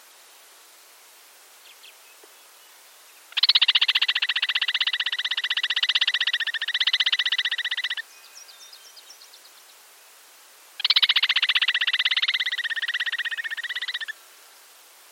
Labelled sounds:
Upland Sandpiper (Bartramia longicauda)
- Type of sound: alarm call, call
- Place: Kinsley-Hunt Road, Huron National Forest, Ogemaw, Michigan, United States
- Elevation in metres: 360
- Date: 2013-06-22 15:33
- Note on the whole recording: Long, chittering calls. Most of recording is of calls from apparently adult bird perched on exposed snag about 5 m off of ground. Bird flew down once or twice and called from ground for short time. Call may be an alarm call in response to our presence. Habitat was a brushy field with some remaining snags. A second bird was sometimes calling in response to this bird. I believe this is not the same individual as previous recording, although I am not certain